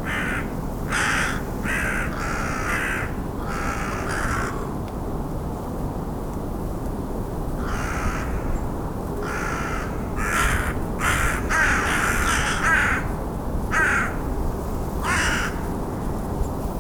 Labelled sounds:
Hooded Crow (Corvus cornix)